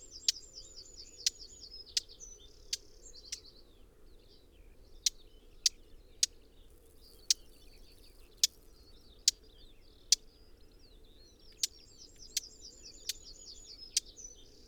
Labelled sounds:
Lesser Whitethroat (Curruca curruca)
- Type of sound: call